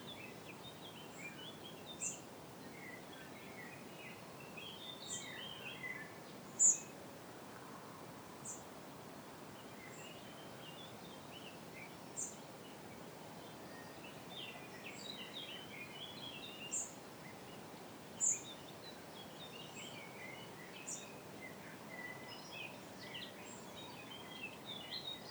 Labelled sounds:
Spotted Flycatcher (Muscicapa striata)